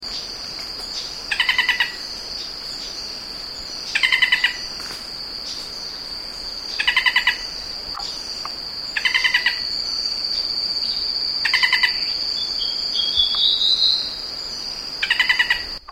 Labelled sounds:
Henna-hooded Foliage-gleaner (Clibanornis erythrocephalus)
- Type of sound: song
- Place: El Caucho, Tumbes reserved zone, Peru
- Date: 2008-06-25 14:00